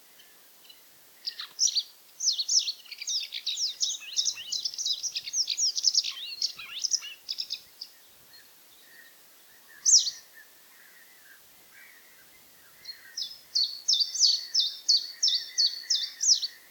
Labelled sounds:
White Wagtail (Motacilla alba)
- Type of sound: song